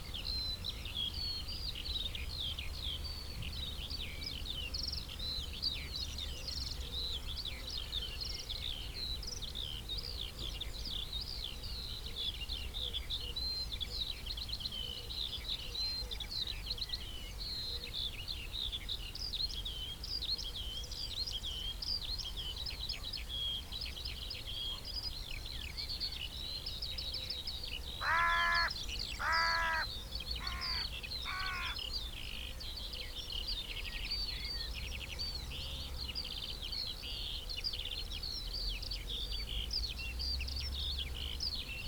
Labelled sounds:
Eurasian Skylark (Alauda arvensis)
- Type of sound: song
- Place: Ryedale District (near West Heslerton), North Yorkshire, England, United Kingdom
- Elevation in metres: 160
- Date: 2017-06-14 05:30
- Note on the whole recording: Skylark song ... not filtered ... open lavalier mics clipped to T bar fastened to mini tripod ... background noise